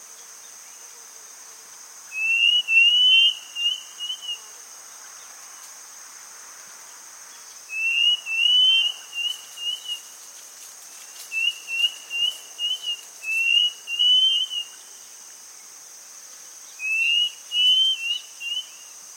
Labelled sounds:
Striped Cuckoo (Tapera naevia)
- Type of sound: song